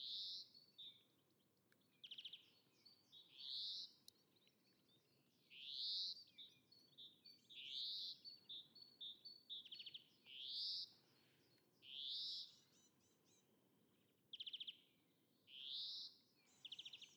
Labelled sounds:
European Greenfinch (Chloris chloris)
- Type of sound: song